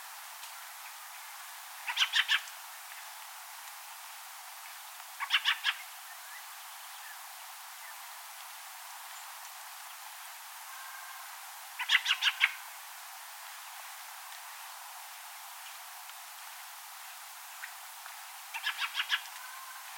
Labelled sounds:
Fieldfare (Turdus pilaris)
- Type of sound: call